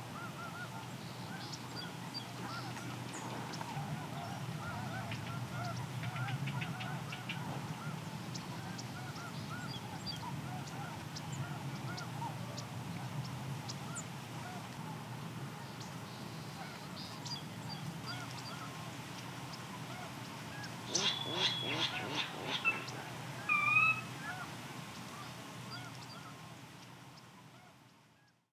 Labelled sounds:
Virginia Rail (Rallus limicola)
- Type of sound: call